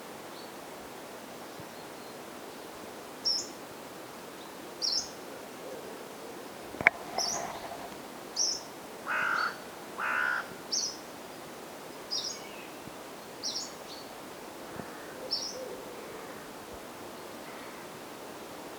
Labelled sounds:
Hume's Leaf Warbler (Phylloscopus humei)
- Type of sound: call
- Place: St Margaret's-at-Cliffe, Kent, United Kingdom
- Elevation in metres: 60
- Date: 2021-12-24 11:41